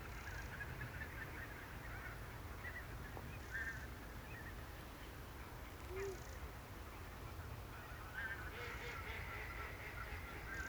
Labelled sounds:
Eurasian Eagle-Owl (Bubo bubo)